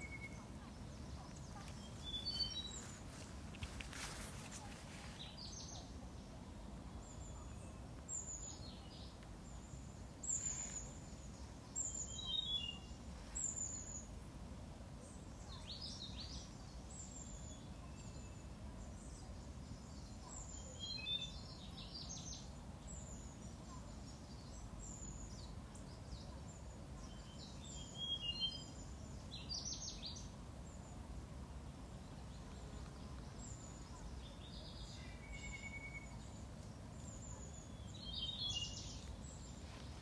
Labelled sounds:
White-tailed Robin (Myiomela leucura)
- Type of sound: song